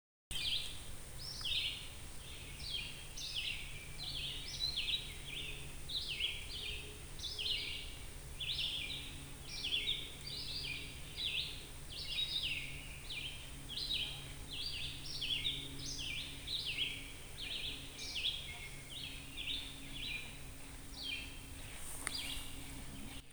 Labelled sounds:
Red-eyed Vireo (Vireo olivaceus)
- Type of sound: song
- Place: La Rivière-du-Nord Regional County Municipality (near Saint-Jérôme), Laurentides, Quebec, Canada
- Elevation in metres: 100
- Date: 2023-06-16 09:30
- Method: in the hand